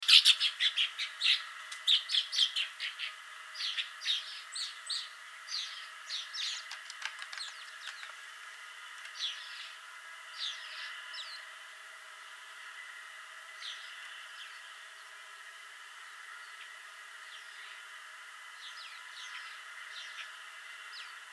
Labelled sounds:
Grey-crowned Rosy Finch (Leucosticte tephrocotis)
- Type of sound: call
- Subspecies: umbrina
- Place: St. Paul Island, Pribilof's, Alaska, United States
- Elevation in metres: 60
- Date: 2015-05-24 09:48